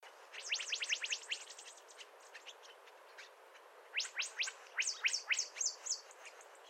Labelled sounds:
Tit-like Dacnis (Xenodacnis parina)
- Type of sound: call, song
- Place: Huascaran NP, E side Abra Portachuelo, Ancash dept., Peru
- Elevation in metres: 4200
- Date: 2015-06-13 08:30